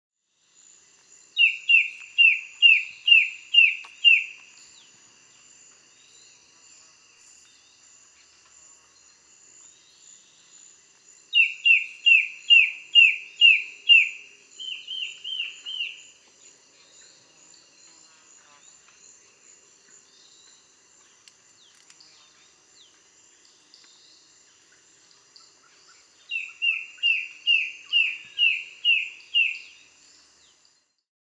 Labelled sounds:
Black-headed Antbird (Percnostola rufifrons)
- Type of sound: song
- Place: Colakreek, Para, Suriname
- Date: 2014-03-22 06:30